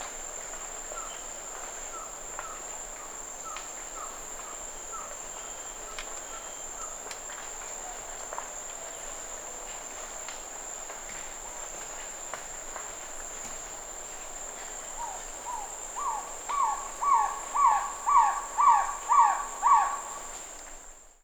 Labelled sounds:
Choco Trogon (Trogon comptus)
- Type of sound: song